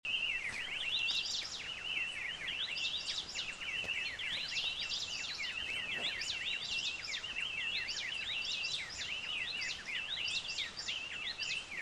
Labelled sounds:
Plain-tailed Wren (Pheugopedius euophrys)
- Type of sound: song
- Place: Chilifruta, Pariahuanca Road, Junin, Peru
- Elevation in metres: 3500
- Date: 2016-08-04 08:30
- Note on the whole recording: Duet from a pair. The so-called Mantaro Wren